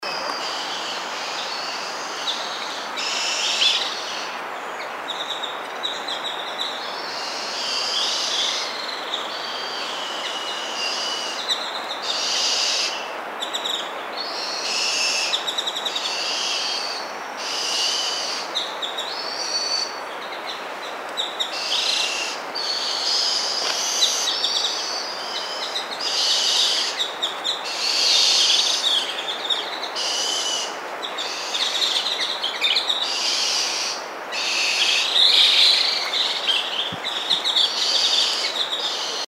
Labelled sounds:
White-throated Laughingthrush (Pterorhinus albogularis)
- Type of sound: alarm call, call
- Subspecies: albogularis
- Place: Jigme Dorji National Park, Tashitang, Bhutan
- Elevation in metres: 1700
- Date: 2012-11-07 10:30
- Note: A large group moving the open understory near the river